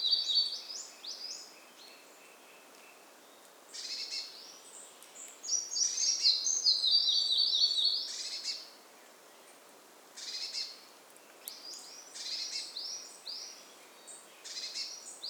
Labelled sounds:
Red-breasted Flycatcher (Ficedula parva)
- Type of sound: song